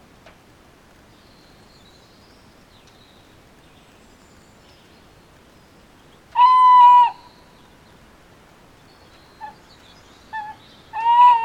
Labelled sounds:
Tawny Owl (Strix aluco)
- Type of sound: song